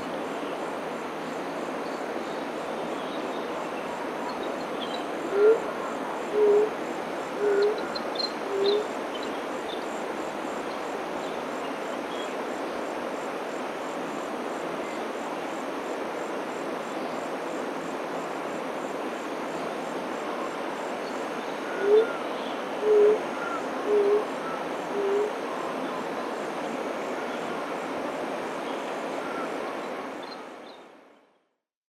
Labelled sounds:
Black-billed Coucal (Centropus bernsteini)
- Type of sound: song